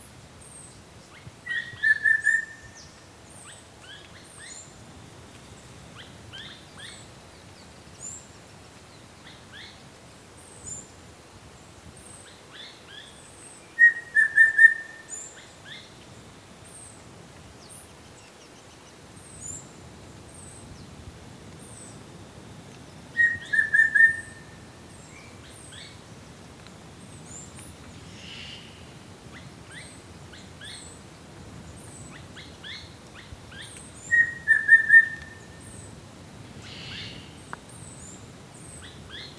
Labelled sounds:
Bay Antpitta (Grallaria capitalis)
- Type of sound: song
- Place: Bosque Shollet, Villa Rica-Oxapampa Road, Pasco, Peru
- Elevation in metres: 2400
- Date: 2014-07-06 07:30